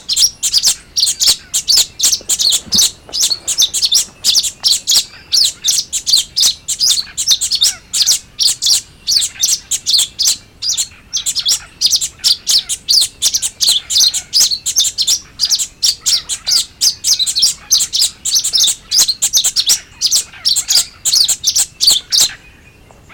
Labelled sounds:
Santa Marta Warbler (Myiothlypis basilica)
- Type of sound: song